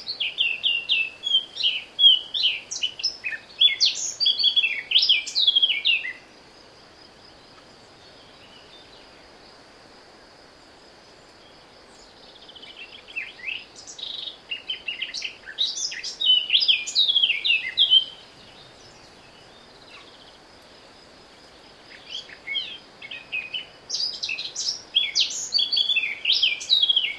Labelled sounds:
Eurasian Blackcap (Sylvia atricapilla)
- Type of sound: song